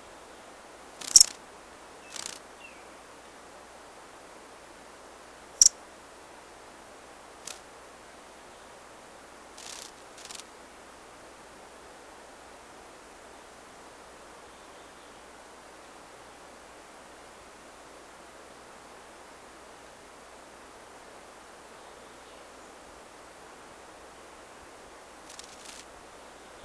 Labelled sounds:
Crowned Woodnymph (Thalurania colombica)
- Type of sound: call